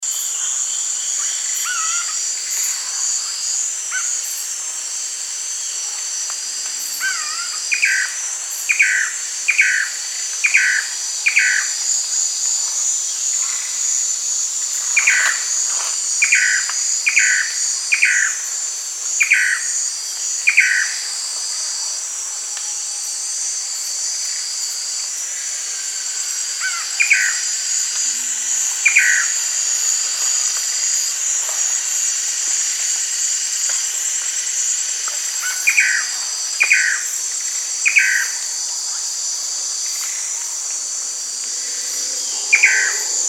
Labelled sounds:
Blue-backed Manakin (Chiroxiphia pareola)
- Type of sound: call
- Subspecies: napensis
- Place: Yasuni NP at Parakeet Lick, Orellana, Ecuador
- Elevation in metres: 250
- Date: 2012-02-07 12:45
- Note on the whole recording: Response to playback (although this was not really different from 'natural vocalizations') from an unseen bird over a stream perhaps 3-4m up in dense understory